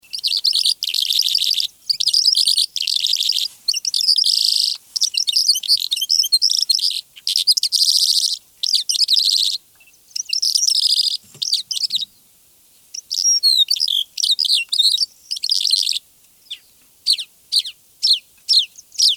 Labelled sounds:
Calandra Lark (Melanocorypha calandra)
- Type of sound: song
- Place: Cacères, Spain
- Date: 2011-04-26